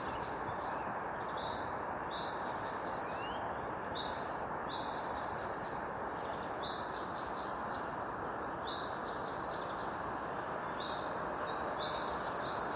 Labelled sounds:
Common Firecrest (Regulus ignicapilla)
- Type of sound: song